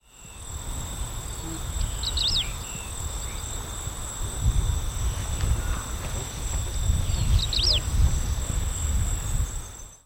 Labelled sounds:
Wedge-tailed Grass Finch (Emberizoides herbicola)
- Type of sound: call
- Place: La Escalera, Bolívar, Venezuela
- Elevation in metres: 1400
- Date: 2007-04-12 00:00